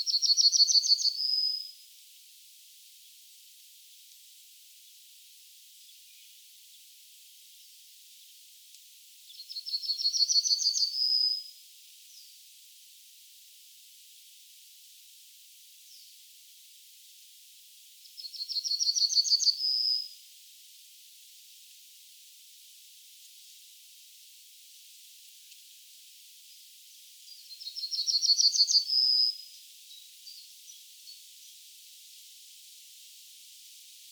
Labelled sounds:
Yellowhammer (Emberiza citrinella)
- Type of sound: song